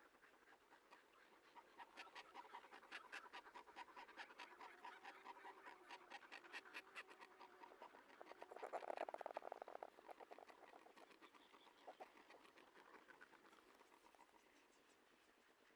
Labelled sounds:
Antarctic Petrel (Thalassoica antarctica)